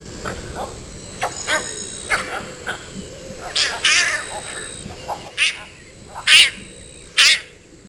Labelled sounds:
Western Cattle Egret (Bubulcus ibis)
- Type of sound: call
- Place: Lago di Perotto, Magliano in Toscana, Grosseto, Italy
- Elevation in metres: 80
- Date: 2008-07-05 09:30
- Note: Calls from a Cattle egret colony: more than 100 birds are perched in a willow wood